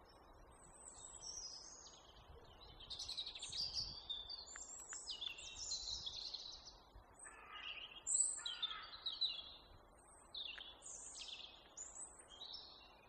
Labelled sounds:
European Robin (Erithacus rubecula)
- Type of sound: song